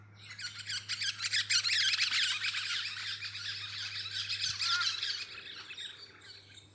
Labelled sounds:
Pale-headed Rosella (Platycercus adscitus)
- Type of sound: call
- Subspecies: palliceps
- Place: Aspley, Brisbane City, Queensland, Australia
- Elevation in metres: 30
- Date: 2019-09-14 08:05
- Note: 2 pair interacting with one another; in eucalypts